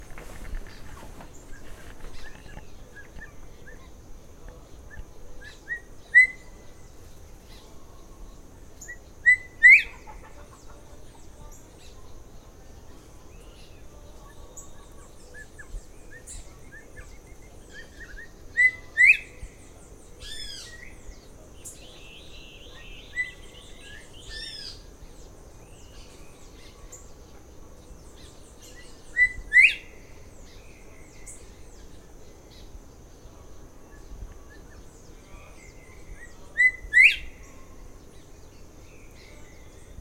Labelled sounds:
Crested Bobwhite (Colinus cristatus)
- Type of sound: call
- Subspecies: leucotis
- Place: Anapoima, Cundinamarca, Colombia
- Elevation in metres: 700
- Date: 2017-11-12 08:23
- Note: Recording normalized